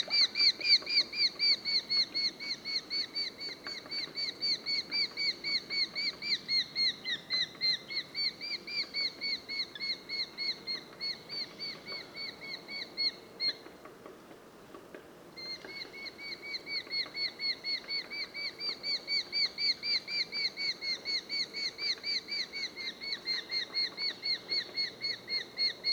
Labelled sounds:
Eurasian Hobby (Falco subbuteo)
- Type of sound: begging call